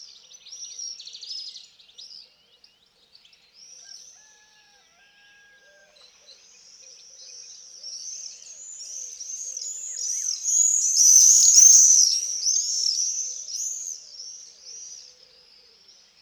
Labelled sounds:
Common Swift (Apus apus)
- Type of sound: flight call